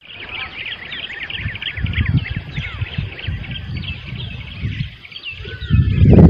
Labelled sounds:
Brown-crowned Tchagra (Tchagra australis)
- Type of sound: call, song
- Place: Mandegee farm, oloitoktok, Kenya
- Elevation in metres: 1500
- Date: 2020-10-27 7:06